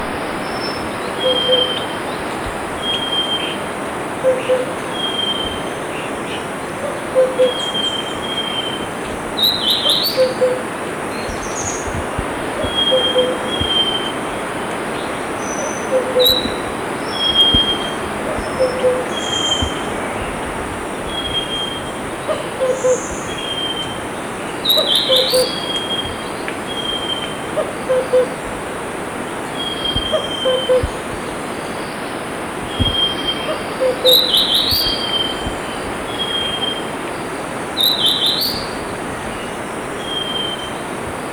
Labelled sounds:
Sunda Cuckoo (Cuculus lepidus)
- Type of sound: song
- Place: Gunung Gede National Park, Java, Indonesia
- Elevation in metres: 1550
- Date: 1996-04-06